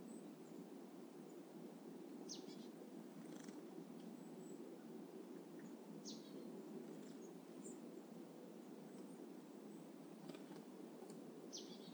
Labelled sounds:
Marsh Tit (Poecile palustris)
- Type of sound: call